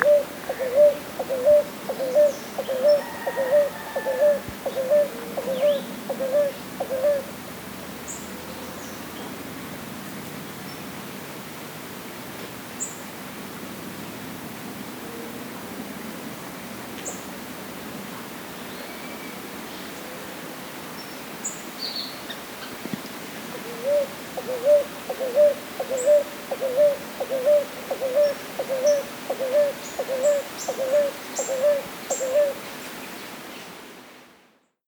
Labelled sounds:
Ruddy Ground Dove (Columbina talpacoti)
- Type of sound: song
- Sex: male
- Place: Mana Dulce, Cundinamarca, Colombia
- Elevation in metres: 380
- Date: 2020-03-04 10:00